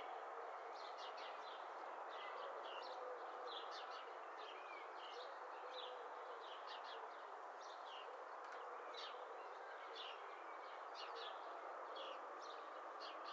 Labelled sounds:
Common Blackbird (Turdus merula)
- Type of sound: song